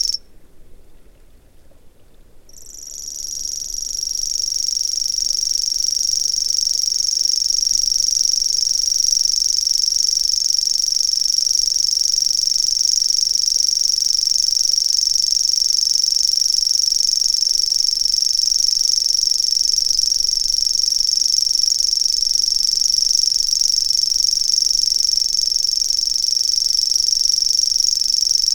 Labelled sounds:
Common Grasshopper Warbler (Locustella naevia)
- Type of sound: song